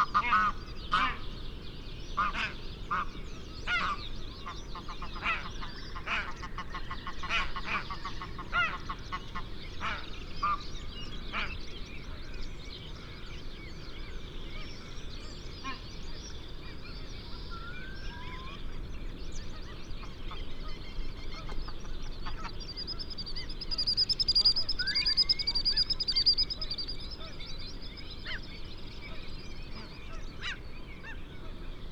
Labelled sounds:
Greylag Goose (Anser anser)
- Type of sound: call